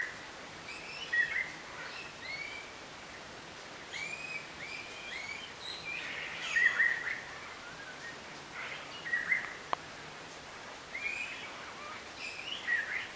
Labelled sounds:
Greater Necklaced Laughingthrush (Pterorhinus pectoralis)
- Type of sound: call
- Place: Karimganj, Assam, India
- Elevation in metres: 50
- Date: 2016-11-27 08:30
- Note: A group of Greater-necklaced Laughing-thrushes were seen